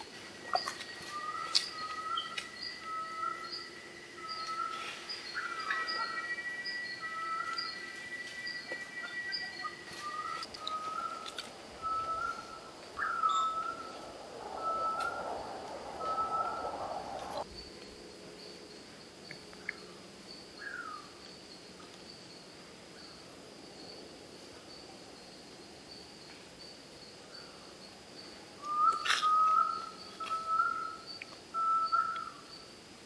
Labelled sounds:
Slaty-backed Forest Falcon (Micrastur mirandollei)
- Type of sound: song
- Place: Sinop, Mato Grosso, Estrada Clotilde, Brazil
- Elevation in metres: 380
- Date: 2022-09-22 18:50
- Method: in the hand